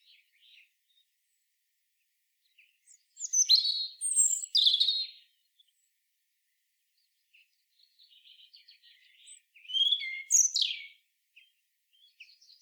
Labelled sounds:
European Robin (Erithacus rubecula)
- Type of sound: song